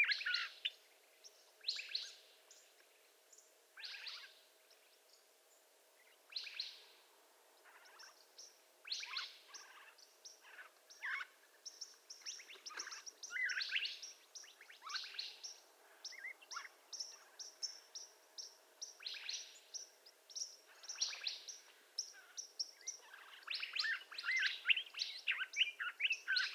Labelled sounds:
Curve-billed Thrasher (Toxostoma curvirostre)